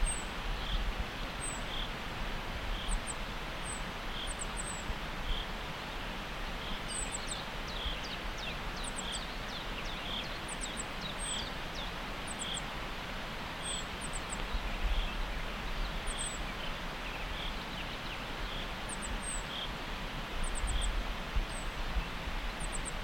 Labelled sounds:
Rock Bunting (Emberiza cia)
- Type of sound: call
- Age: adult, juvenile
- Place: Ceillac, Hautes-Alpes, Provence-Alpes-Côte d'Azur, France
- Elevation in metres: 2100
- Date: 2019-07-24 07:30